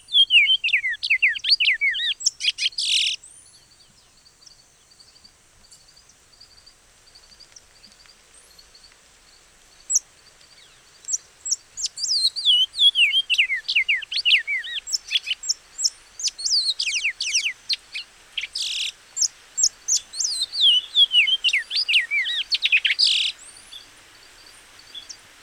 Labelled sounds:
Black-billed Seed Finch (Sporophila atrirostris)
- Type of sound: song